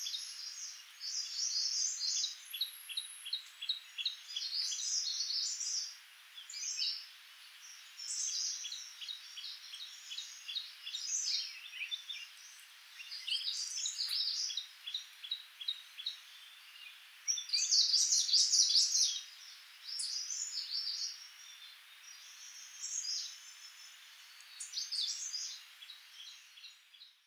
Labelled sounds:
Blyth's Leaf Warbler (Phylloscopus reguloides)
- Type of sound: song